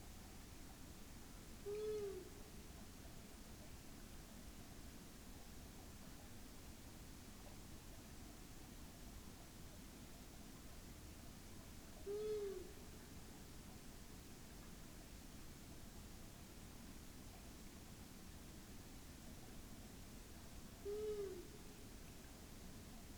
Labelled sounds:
Long-eared Owl (Asio otus)